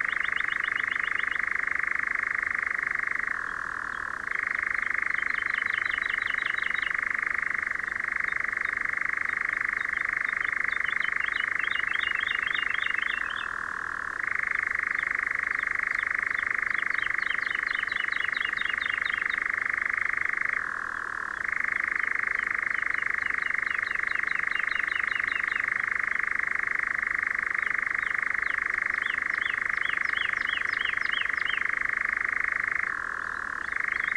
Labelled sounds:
European Nightjar (Caprimulgus europaeus)
- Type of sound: song